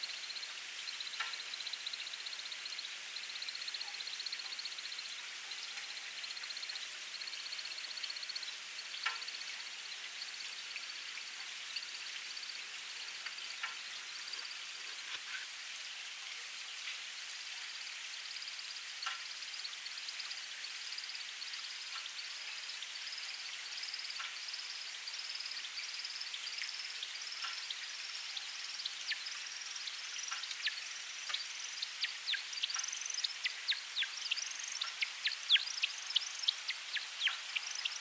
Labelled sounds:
American Woodcock (Scolopax minor)
- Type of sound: flight call
- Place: Smmons Rd - Marion County Texas, United States
- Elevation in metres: 100
- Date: 2012-01-29 20:19
- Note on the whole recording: Clanking sound is an oil well pump - oil wells are all over east TX